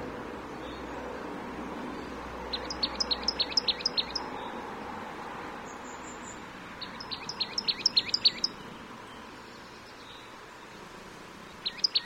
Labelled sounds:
Marsh Tit (Poecile palustris)
- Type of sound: song